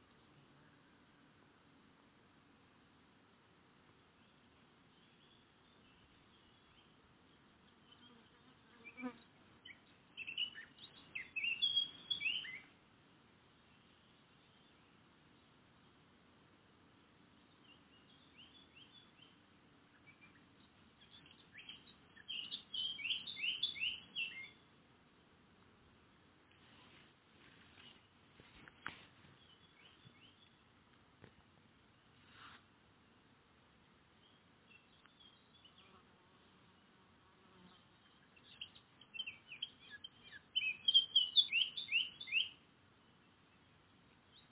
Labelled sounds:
Eurasian Blackcap (Sylvia atricapilla)
- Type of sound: song